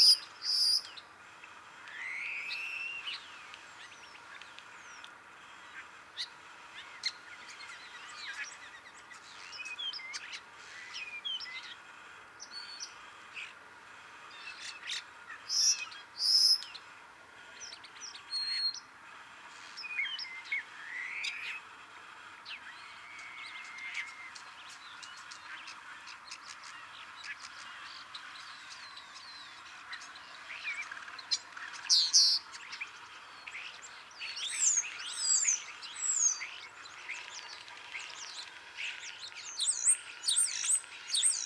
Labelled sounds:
Common Starling (Sturnus vulgaris)
- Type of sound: song